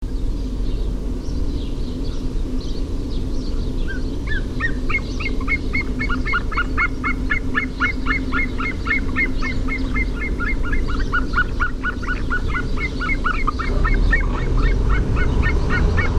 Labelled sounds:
White-tailed Eagle (Haliaeetus albicilla)
- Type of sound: flight call
- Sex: female, male
- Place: Lychen, Uckermark, Brandenburg, Germany
- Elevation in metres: 60
- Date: 2018-03-01 12:00